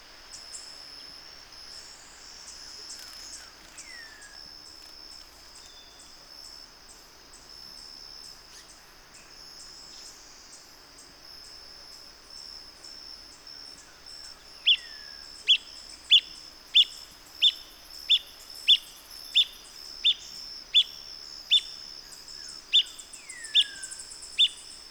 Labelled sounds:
Olive-chested Flycatcher (Myiophobus cryptoxanthus)
- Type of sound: song